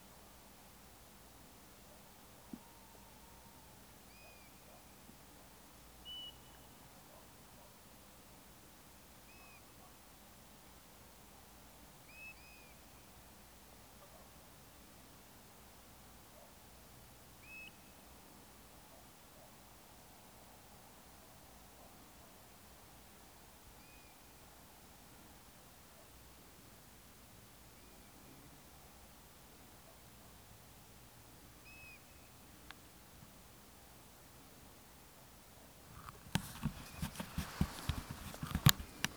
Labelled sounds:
European Golden Plover (Pluvialis apricaria)
- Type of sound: call